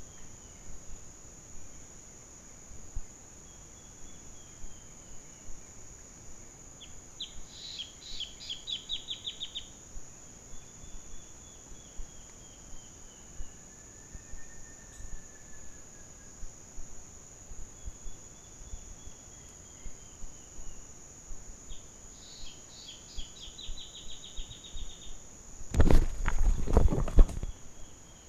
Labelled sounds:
Striated Antbird (Drymophila devillei)
- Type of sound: song